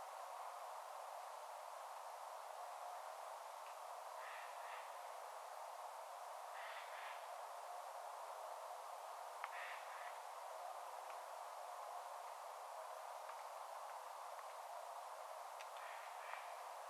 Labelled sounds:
Eurasian Jay (Garrulus glandarius)